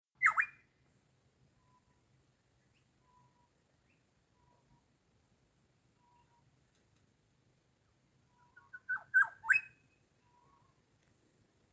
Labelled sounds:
Grey Shrikethrush (Colluricincla harmonica)
- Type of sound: song
- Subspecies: superciliosa
- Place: Lakeland, Cook Shire, Queensland, Australia
- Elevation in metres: 400
- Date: 2023-10-11 12:00